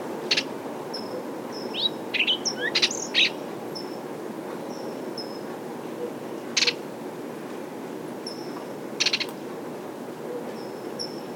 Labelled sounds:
Hooded Oriole (Icterus cucullatus)
- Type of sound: call, song
- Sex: male
- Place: East Loma Alta Drive, Altadena, Los Angeles County, California, United States
- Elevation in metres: 460
- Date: 2020-06-05 20:11
- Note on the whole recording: Recorded in a suburban neighborhood at sunset. Equipment: Sony PCM-M10, Sennheiser ME62, and a Telinga 22 inch parabola hand-held. Edits: trimmed and normalized to -3 dB. Minor machinery noise is also audible